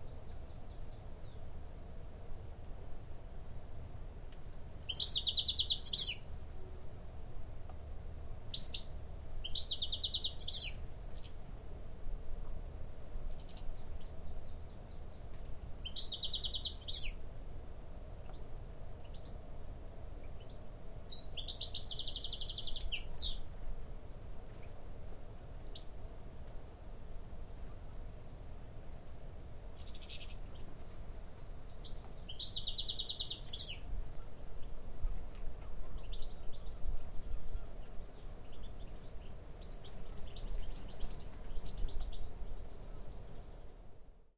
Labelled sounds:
European Goldfinch (Carduelis carduelis)